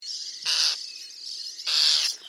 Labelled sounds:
Common Starling (Sturnus vulgaris)
- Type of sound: alarm call
- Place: Bialowieza, Poland
- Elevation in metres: 160
- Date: 2012-05-15